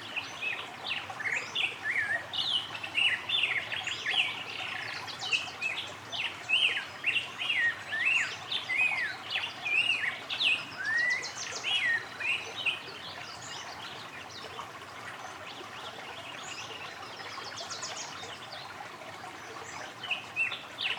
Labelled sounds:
Black-headed Grosbeak (Pheucticus melanocephalus)
- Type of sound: song